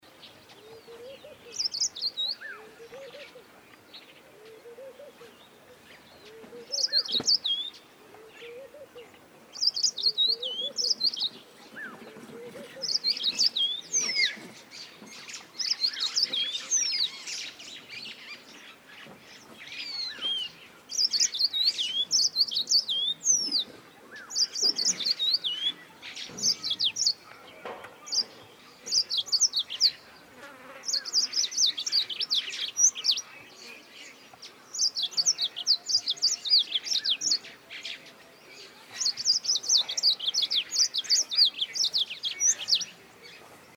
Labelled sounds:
Yellow-fronted Canary (Crithagra mozambica)
- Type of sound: song
- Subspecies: barbata
- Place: Kanyarkwat, West Pokot County, Kenya
- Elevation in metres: 1800
- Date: 2017-12-07 10:00